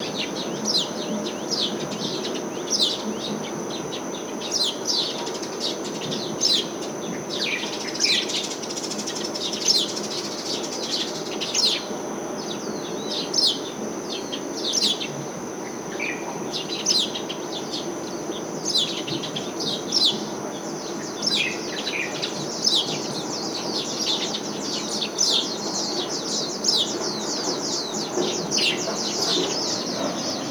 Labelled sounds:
Eurasian Tree Sparrow (Passer montanus)
- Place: Taiwan, Nantou County, Taiwan Province
- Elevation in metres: 240
- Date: 2020-11-16 08:26